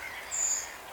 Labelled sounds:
Redwing (Turdus iliacus)
- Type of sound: flight call
- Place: Bernissart, Hainaut, Wallonie, Belgium
- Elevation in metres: 20
- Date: 2021-01-27 16:00
- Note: Grove near a reed bed. Recording equipment: AudioMoth v1.1.0 Editing: +6 dB, HP Filter 1000Hz, -6dB